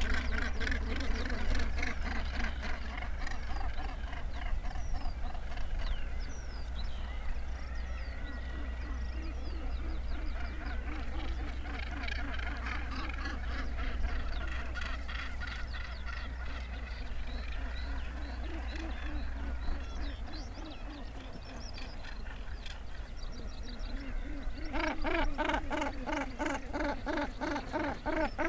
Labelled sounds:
Northern Gannet (Morus bassanus)